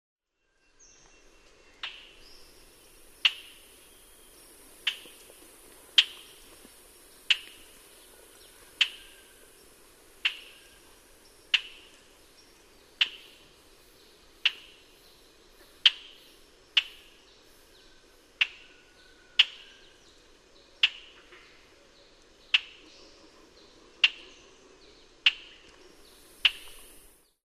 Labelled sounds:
Western Nicator (Nicator chloris)